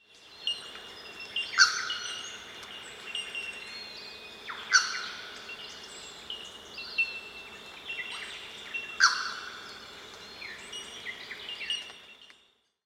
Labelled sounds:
Little Wattlebird (Anthochaera chrysoptera)
- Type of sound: call
- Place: Dharug National Park (near Gunderman), New South Wales, Australia
- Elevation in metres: 220
- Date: 2015-03-20 08:00